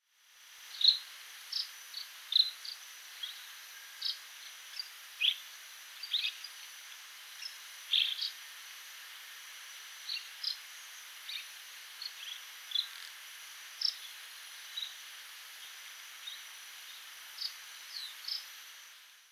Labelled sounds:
Dusky Crag Martin (Ptyonoprogne concolor)
- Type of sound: call
- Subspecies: sintaungensis
- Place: Pha Keng Ngai, Phou Khoun, Luang Prabang, Laos
- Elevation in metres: 1200
- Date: 2022-10-08 13:00
- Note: A few birds calling while flying in front of breeding site (cliff with several juvs.)